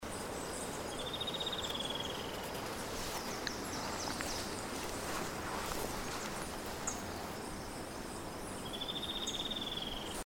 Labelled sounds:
Yellow-breasted Antwren (Herpsilochmus axillaris)
- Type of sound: song
- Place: km 50+733 Vía Antigua Florencia, Caquetá, Colombia
- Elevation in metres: 1500
- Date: 2021-12-02 09:30